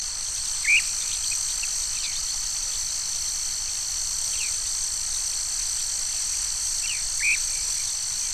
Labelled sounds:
Streamer-tailed Tyrant (Gubernetes yetapa)
- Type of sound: call
- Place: Serra da Canastra, Minas Gerais, Brazil
- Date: 2004-08-02 16:30
- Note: ID certainty 100%. (Archiv. tape 329 side B track 12 seq. B)